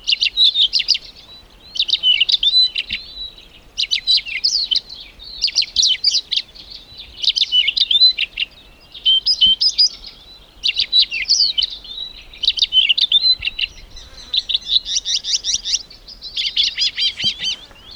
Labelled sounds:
Melodious Lark (Mirafra cheniana)